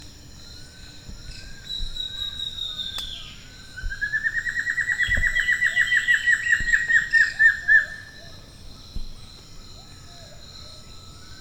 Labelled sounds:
Buff-throated Woodcreeper (Xiphorhynchus guttatus)
- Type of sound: song
- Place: Los Indios, Pando, BO, Bolivia
- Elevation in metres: 150
- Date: 2005-10-10 07:25
- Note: track T121. Habitat: Palm-dominated riverine forest. Weather: Clear, humid. Perch height: ?m. Distance to observer: ?m. Id-ed by: Voice. Sex of main vocalizer: ?. Number vocalizing: 1